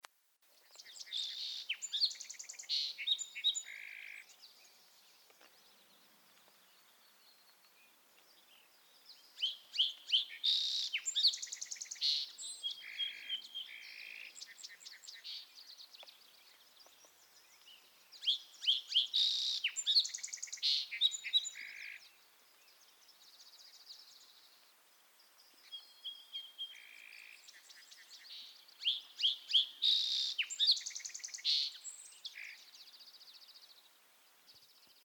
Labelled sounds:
Song Sparrow (Melospiza melodia)
- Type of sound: song
- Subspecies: heermanni
- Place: Sweetwater River, SDNWR, San Diego County, United States
- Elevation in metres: 100
- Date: 2001-05-13 07:40
- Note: cooperi in G&M; Individual No 2 recorded today